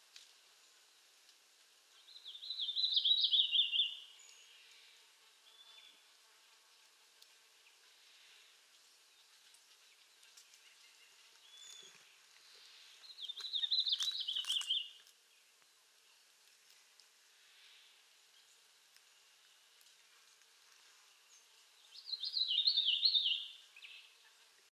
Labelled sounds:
Painted Whitestart (Myioborus pictus)
- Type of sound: song